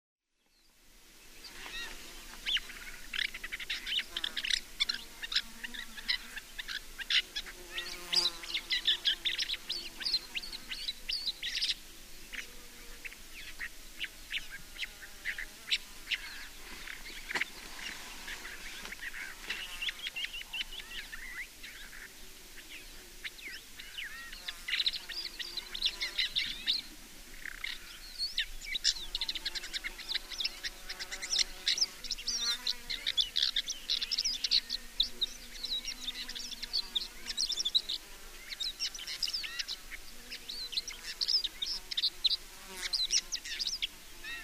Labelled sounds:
Red-tailed Shrike (Lanius phoenicuroides)
- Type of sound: song
- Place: Sogety Valley, Kazakhstan
- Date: 2023-05-19 17:00